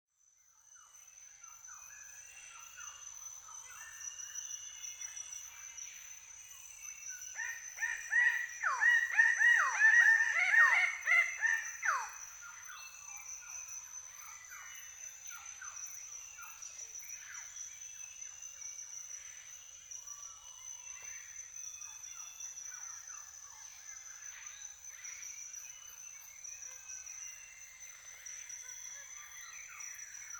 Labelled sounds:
Red Bird-of-paradise (Paradisaea rubra)
- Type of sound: song
- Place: Waigeo, Raja Ampat Islands, West Papua, Indonesia
- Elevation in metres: 750
- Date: 2014-12-28 06:46